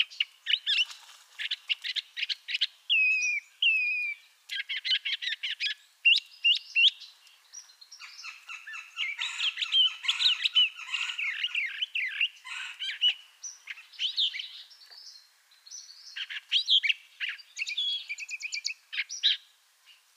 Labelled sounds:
Crissal Thrasher (Toxostoma crissale)